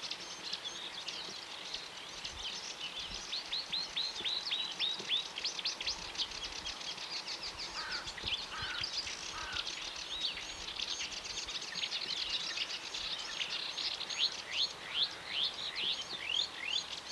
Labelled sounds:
Marsh Warbler (Acrocephalus palustris)
- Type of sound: song